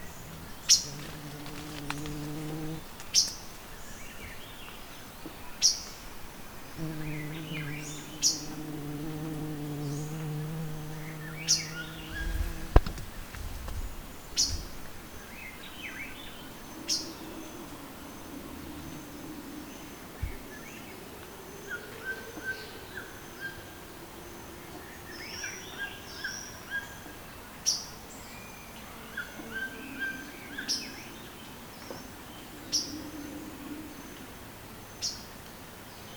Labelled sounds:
Silver-beaked Tanager (Ramphocelus carbo)
- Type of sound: call
- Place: Finca La Envidia, Vereda Puna Puna, Tame, Arauca, Colombia
- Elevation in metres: 305
- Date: 2015-04-03 08:10
- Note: ID accurancy: 100%. Habitat: Second growth forest border near to Rio Puna Puna. Distance to mic: 30 m. Tascam DR-100MKII, Sennheiser ME66. Reference: 150403_2299